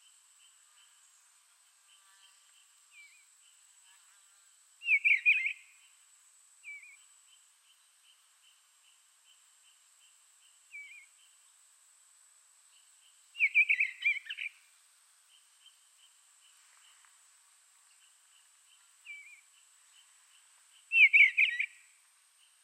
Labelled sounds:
Eastern Bluebird (Sialia sialis)